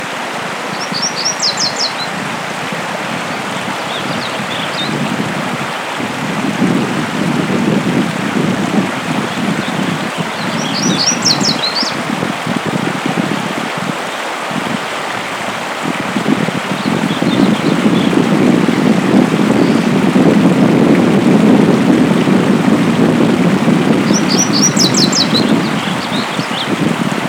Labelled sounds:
MacGillivray's Warbler (Geothlypis tolmiei)
- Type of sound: song
- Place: Icy Springs, San Gabriel Mountains, Los Angeles County, California, United States
- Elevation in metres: 1800
- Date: 2019-06-02 14:45
- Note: Natural vocalizations recorded along a creek with thick willows. Recorded at a range of about 10 meters. Equipment: Sony PCM-M10 and a Sennheiser ME67. Edits: cropped